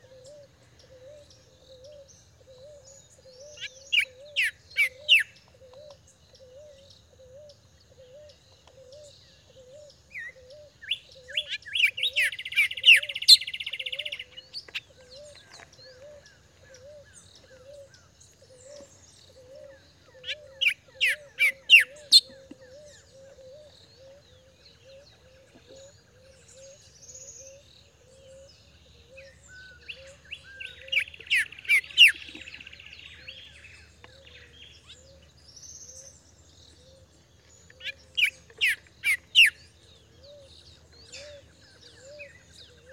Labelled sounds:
Olivaceous Saltator (Saltator olivascens)
- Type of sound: call, song
- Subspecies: olivascens
- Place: Piedras, Tolima, Colombia
- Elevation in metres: 650
- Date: 2020-10-03 06:48